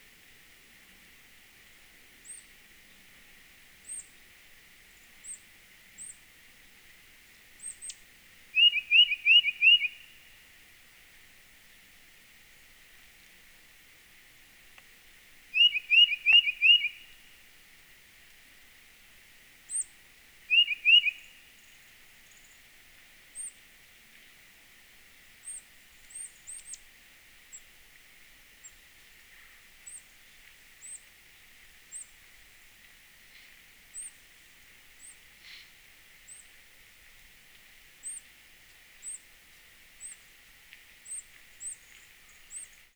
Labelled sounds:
Tufted Titmouse (Baeolophus bicolor)